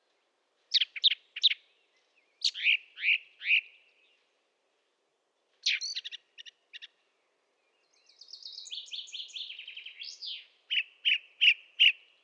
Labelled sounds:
Ring Ouzel (Turdus torquatus)
- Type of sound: song
- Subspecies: alpestris
- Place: Bellefontaine, Jura, Bourgogne-Franche-Comté, France
- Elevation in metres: 1100
- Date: 2021-04-23 07:00